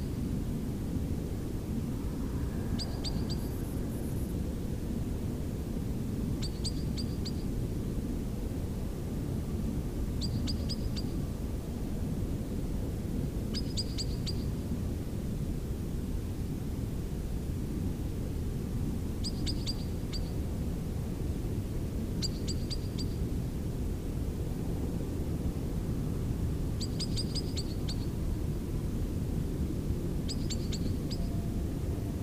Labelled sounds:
Common Blackbird (Turdus merula)
- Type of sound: alarm call